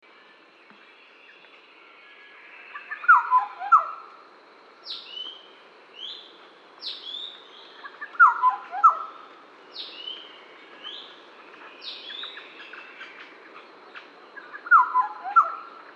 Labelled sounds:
Maroon Oriole (Oriolus traillii)
- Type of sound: song
- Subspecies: robinsoni
- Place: Đắk Ya, Mang Yang, Gia Lai, Vietnam
- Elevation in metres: 750
- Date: 2017-02-06 07:09